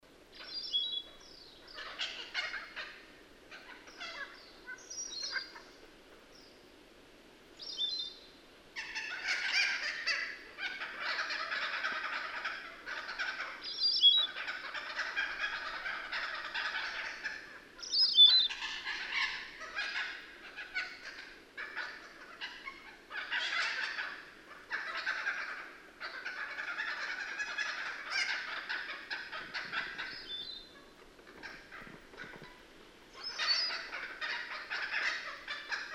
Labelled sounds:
Russet Nightingale-Thrush (Catharus occidentalis)
- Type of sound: song
- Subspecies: olivascens
- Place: Cerro Cinco Millas, near Madera, Chihuahua, Mexico
- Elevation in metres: 2600
- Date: 2013-08-10 13:14
- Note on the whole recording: Individual No 3 recorded on this date